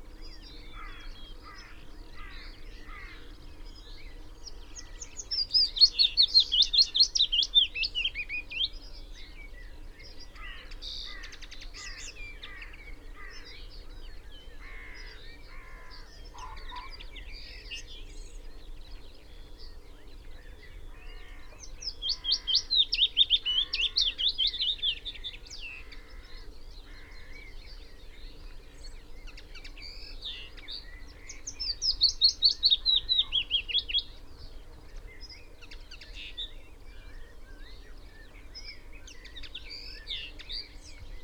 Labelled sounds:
Willow Warbler (Phylloscopus trochilus)
- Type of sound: song